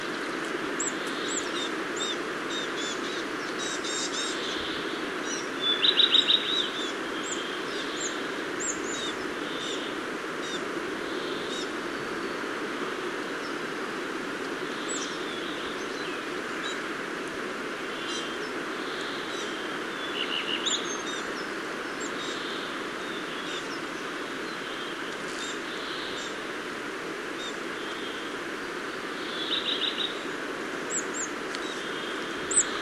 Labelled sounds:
Willow Tit (Poecile montanus)
- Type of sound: call
- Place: Dividal, Målselv, Troms, Norway
- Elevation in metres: 420
- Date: 2012-06-16 08:00
- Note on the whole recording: High pitch call from one or several individuals, mixed pinus and birch forest